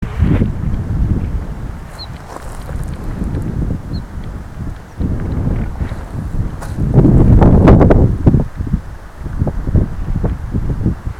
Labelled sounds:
Bluethroat (Luscinia svecica)
- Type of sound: alarm call
- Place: Momskiy Natsional'nyy Ulus, Sakha Republic, Russian Federation
- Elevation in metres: 1200
- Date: 2021-07-01 08:30